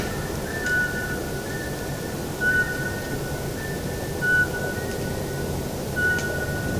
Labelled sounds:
Eurasian Pygmy Owl (Glaucidium passerinum)
- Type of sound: song
- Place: Gisslaren, Uppland, Sweden
- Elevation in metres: 30
- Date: 2021-02-28 17:22